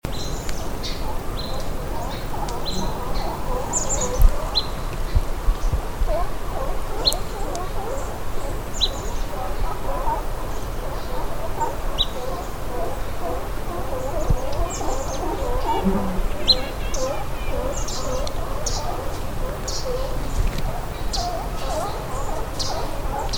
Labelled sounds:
Hammond's Flycatcher (Empidonax hammondii)
- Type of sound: call
- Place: Rocky Point Bird Observatory, Metchosin, Vancouver Island, BC, Canada
- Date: 2012-08-20 09:04